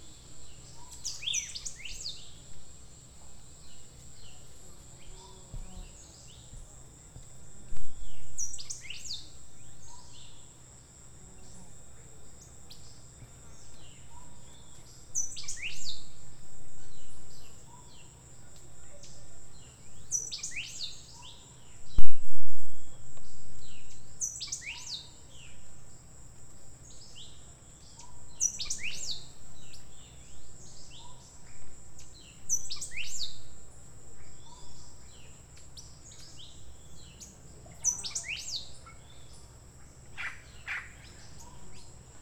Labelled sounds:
White-lored Euphonia (Euphonia chrysopasta)
- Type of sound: song